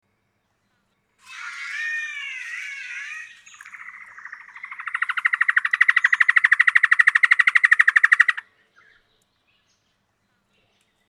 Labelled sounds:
Lewin's Honeyeater (Meliphaga lewinii)
- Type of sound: song
- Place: O'Reilly's Rainforest Retreat, Lamington National Park, Queensland, Australia
- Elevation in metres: 900
- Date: 2016-01-05 08:15
- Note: one song from a bird perched high in tall rainforest